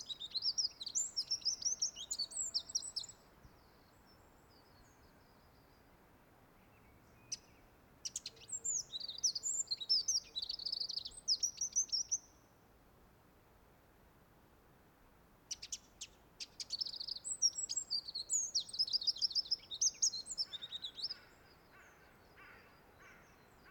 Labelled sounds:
Eurasian Wren (Troglodytes troglodytes)
- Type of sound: song